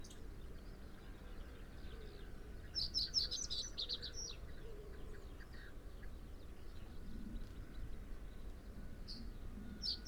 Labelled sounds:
Common Reed Bunting (Emberiza schoeniclus)
- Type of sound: song
- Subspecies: schoeniclus
- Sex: male
- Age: adult
- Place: Ryedale District, (near Helperthorpe), North Yorkshire, England, United Kingdom
- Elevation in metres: 80
- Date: 2021-03-18 07:49